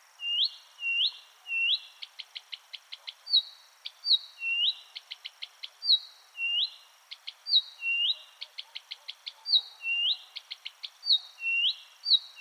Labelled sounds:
Blyth's Reed Warbler (Acrocephalus dumetorum)
- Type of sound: song